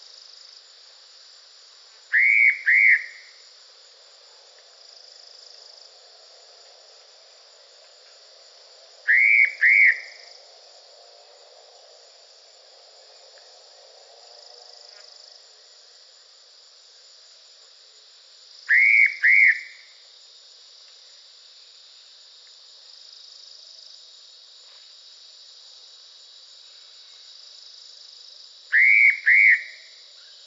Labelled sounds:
Hooded Pitta (Pitta sordida)
- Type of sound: song